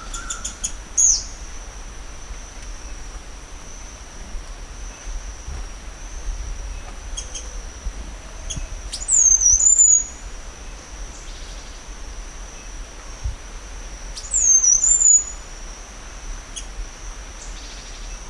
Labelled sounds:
Yellow-breasted Warbler (Phylloscopus montis)